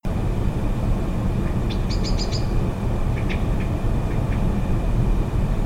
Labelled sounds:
Common Blackbird (Turdus merula)
- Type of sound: alarm call
- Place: Sainte-Foy-d'Aigrefeuille, Haute-Garonne, Occitanie, France
- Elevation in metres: 170
- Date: 2019-01-04 23:30